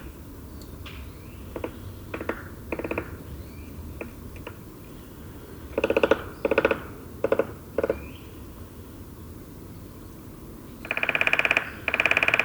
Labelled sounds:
Lesser Spotted Woodpecker (Dryobates minor)
- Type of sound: drumming